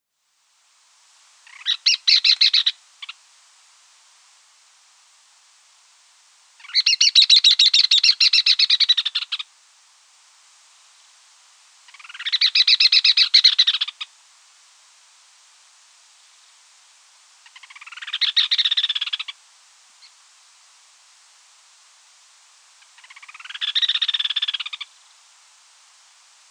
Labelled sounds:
Crag Chilia (Ochetorhynchus melanurus)
- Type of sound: song
- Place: San Francisco-Bronces, Region Metropolitana, Chile
- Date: 2006-09-23